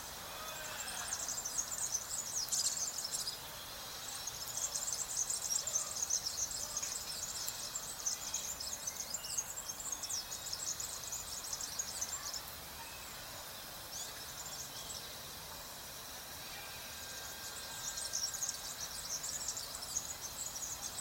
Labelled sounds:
European Serin (Serinus serinus)
- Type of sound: song
- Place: Colina do Sagrado Coração de Jesus, São Vicente, Braga, Portugal
- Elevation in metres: 240
- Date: 2022-10-11 10:47